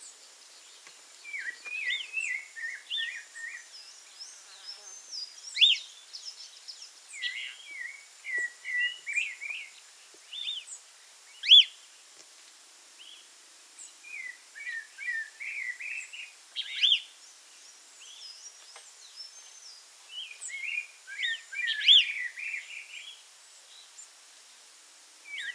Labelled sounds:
Lesser Elaenia (Elaenia chiriquensis)